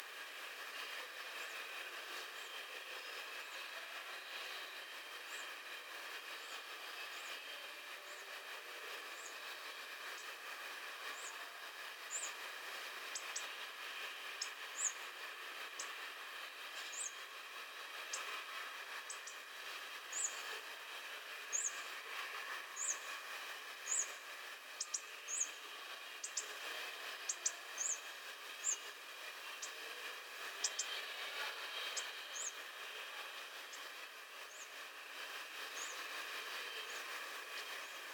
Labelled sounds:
Hawfinch (Coccothraustes coccothraustes)
- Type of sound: nocturnal flight call
- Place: Plaça Vila VNG - Catalunya, Spain
- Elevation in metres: 20
- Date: 2021-10-12 00:15